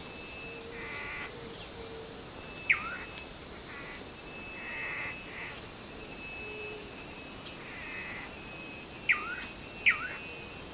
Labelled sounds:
Blue Manakin (Chiroxiphia caudata)